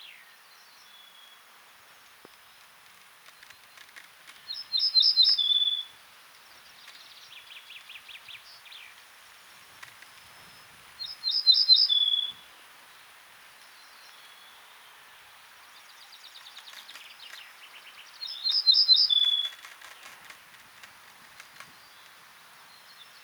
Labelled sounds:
Ortolan Bunting (Emberiza hortulana)
- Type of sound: song